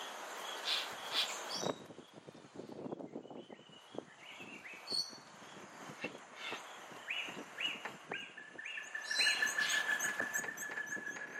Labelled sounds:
Meyer's Parrot (Poicephalus meyeri)
- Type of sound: call
- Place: Choma, Choma, Southern Province, Zambia
- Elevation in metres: 1400
- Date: 2016-12-16 06:00
- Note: Two birds seen and heard calling from a tree in Miombo Woodland